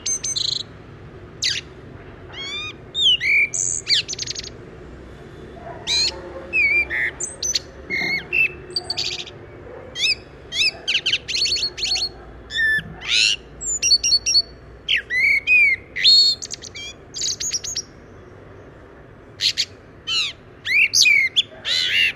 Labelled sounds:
Common Blackbird (Turdus merula)
- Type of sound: song